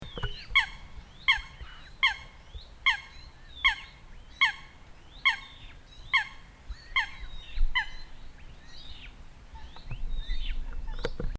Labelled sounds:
Eurasian Coot (Fulica atra)
- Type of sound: call
- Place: Great Britain (near Egleton), Rutland, England, United Kingdom
- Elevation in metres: 90
- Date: 2019-07-08 10:00